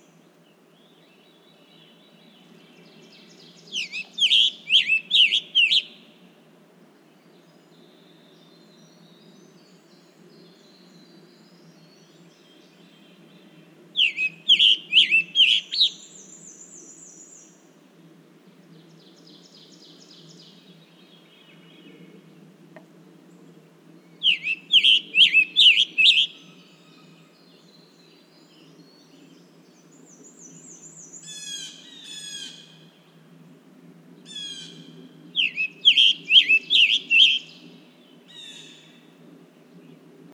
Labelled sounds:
Scarlet Tanager (Piranga olivacea)
- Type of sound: song